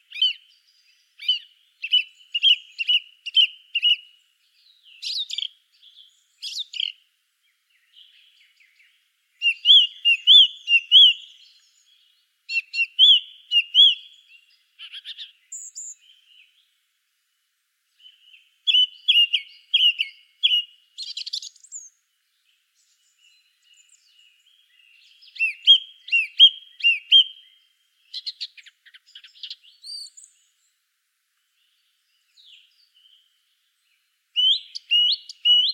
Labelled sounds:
Song Thrush (Turdus philomelos)
- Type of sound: song